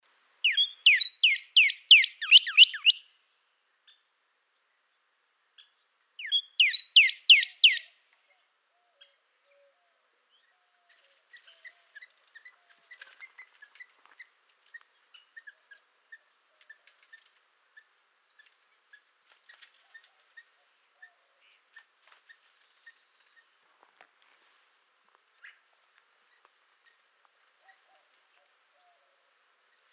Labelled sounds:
Northern Cardinal (Cardinalis cardinalis)
- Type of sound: call, song
- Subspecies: superbus
- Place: Silver Creek, Cave Creek Canyon, Cochise County, Arizona, United States
- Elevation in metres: 1500
- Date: 2015-05-02 07:48